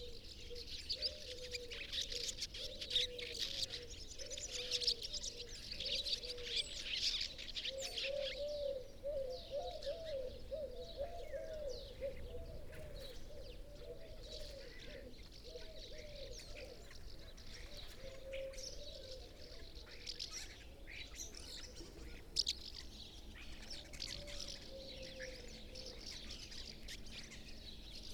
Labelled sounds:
Barn Swallow (Hirundo rustica)